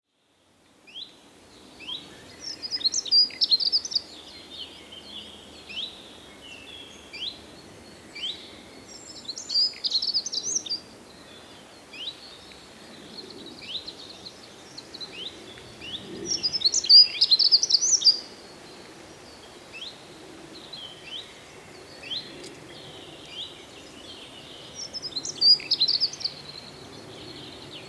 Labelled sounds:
Dunnock (Prunella modularis)
- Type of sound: call, song
- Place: Naturpark Stromberg-Heuchelberg, Baden-Württemberg, Germany
- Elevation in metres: 380
- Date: 2015-04-18
- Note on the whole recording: Early evening in mixed forest